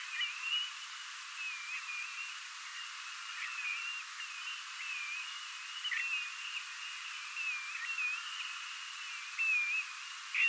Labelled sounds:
Grey Plover (Pluvialis squatarola)
- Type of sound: nocturnal flight call